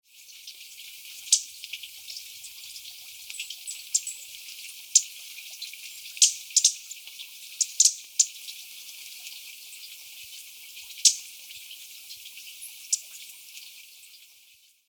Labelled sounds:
Black-crested Warbler (Myiothlypis nigrocristata)
- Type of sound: call, calls
- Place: Loja: Cajanuma, Ecuador
- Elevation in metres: 2500